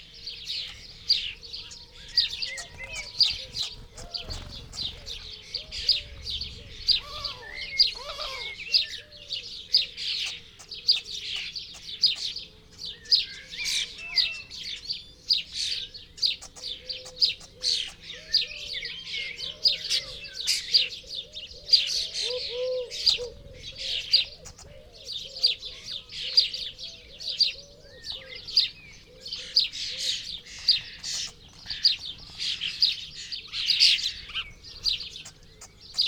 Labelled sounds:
Common Starling (Sturnus vulgaris)